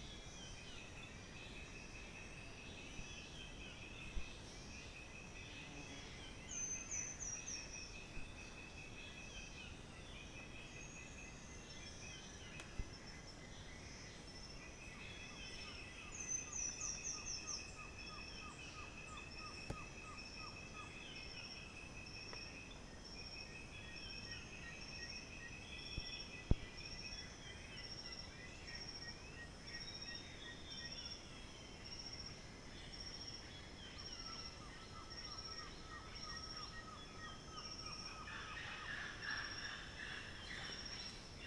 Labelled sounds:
Rio Madeira Stipplethroat (Epinecrophylla amazonica)
- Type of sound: song